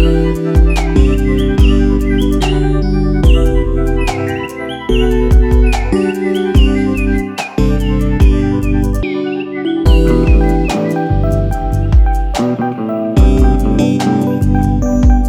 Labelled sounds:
Baltimore Oriole (Icterus galbula)
- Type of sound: song